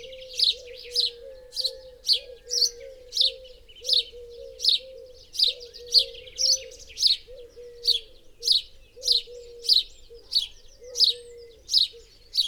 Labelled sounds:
House Sparrow (Passer domesticus)
- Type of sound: call